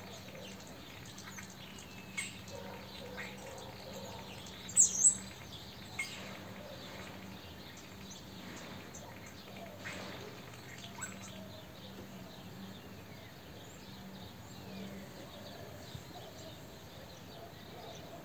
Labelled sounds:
Spotless Starling (Sturnus unicolor)
- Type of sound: song